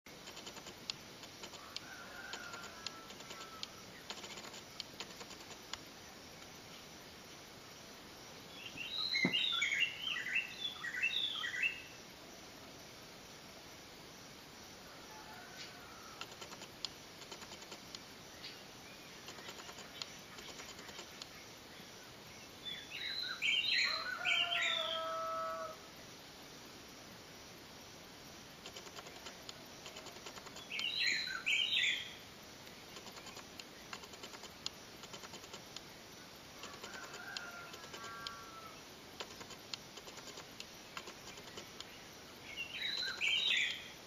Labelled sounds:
White-browed Robin-Chat (Cossypha heuglini)
- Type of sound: song
- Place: Kakamega County, Kenya
- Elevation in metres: 1400
- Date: 2011-12-23 06:00
- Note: wake-upcall Enos-home Bulechia Western Kenya